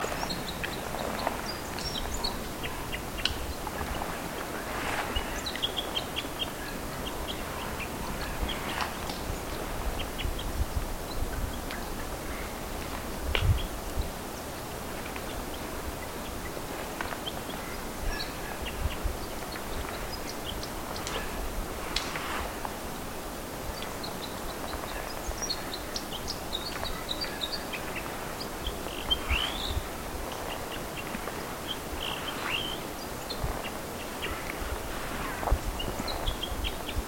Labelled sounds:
Red Crossbill (Loxia curvirostra)
- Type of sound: song
- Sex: male
- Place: Arcadia Campground, Pinalenos, Graham County, Arizona, United States
- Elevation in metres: 2000
- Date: 2017-01-07 11:58
- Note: Song from the top of a pine on a north-facing slope. Type 6 red crossbills were in the area and this may have been one of them (we recorded type 6 flight calls before and after these recordings of song). Habitat: north-facing slope with multiple pine species, oaks, and alders. Equipment: Sony PCM-M10 and a Sennheiser ME67. The file was trimmed and amplified by 10 dB